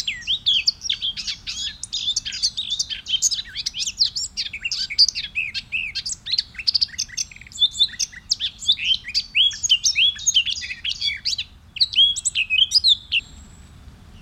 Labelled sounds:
Eurasian Blackcap (Sylvia atricapilla)
- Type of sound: song